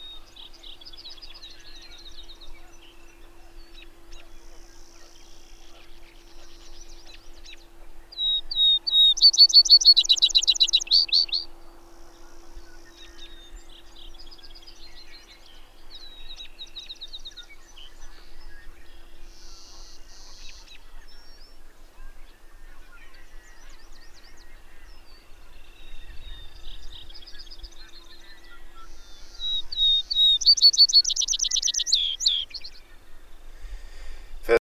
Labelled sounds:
Vesper Sparrow (Pooecetes gramineus)
- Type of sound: song